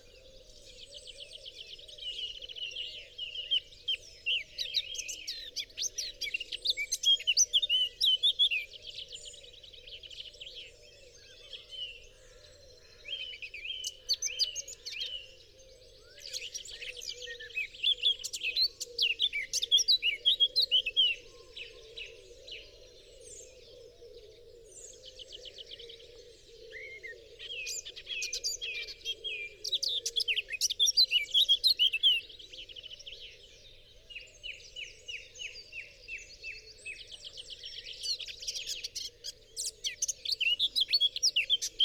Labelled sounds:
Eurasian Blackcap (Sylvia atricapilla)
- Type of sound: song